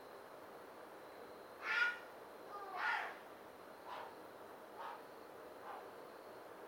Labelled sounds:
Grey Heron (Ardea cinerea)
- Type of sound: call
- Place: Montsià (near Riumar), Tarragona, Catalunya, Spain
- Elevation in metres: 0
- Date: 2023-03-26 09:00